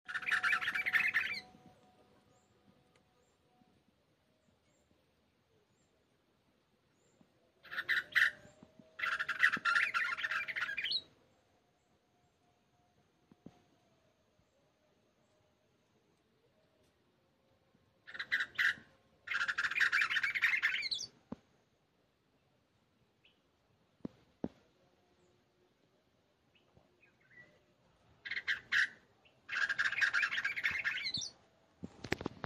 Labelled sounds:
Little Greenbul (Eurillas virens)
- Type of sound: song
- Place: Lake duluti, Meru, Arusha Region, Tanzania
- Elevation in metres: 1300
- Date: 2023-07-14 12:34